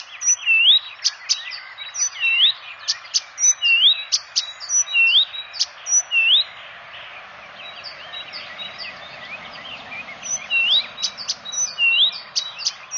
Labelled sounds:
Blyth's Reed Warbler (Acrocephalus dumetorum)